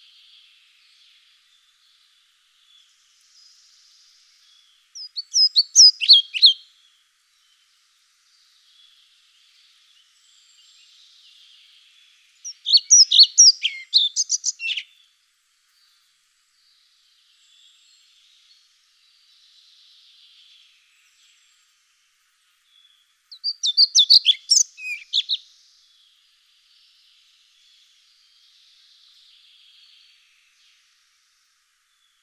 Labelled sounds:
European Pied Flycatcher (Ficedula hypoleuca)
- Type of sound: song